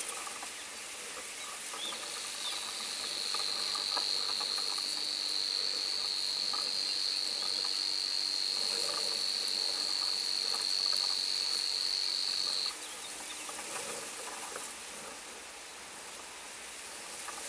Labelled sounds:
Savi's Warbler (Locustella luscinioides)